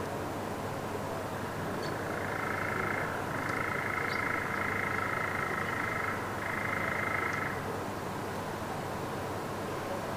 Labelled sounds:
European Nightjar (Caprimulgus europaeus)
- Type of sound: song
- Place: Montpellier, Hérault, Occitanie, France
- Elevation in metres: 40
- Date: 2021-04-29 21:11
- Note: Migratory stopover